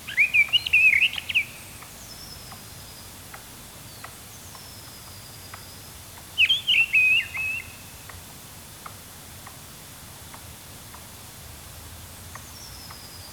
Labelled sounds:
Mistle Thrush (Turdus viscivorus)
- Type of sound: song